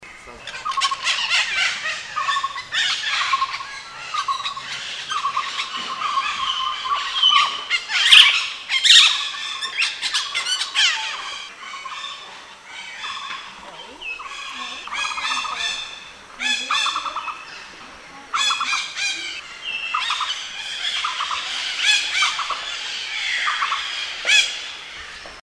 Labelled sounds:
Red-breasted Parakeet (Psittacula alexandri)
- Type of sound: call
- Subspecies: fasciata
- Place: Nameri Eco Camp, Potasali, Assam, India
- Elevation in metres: 100
- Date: 2012-11-26 15:30
- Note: Several birds in the trees surrounding the camp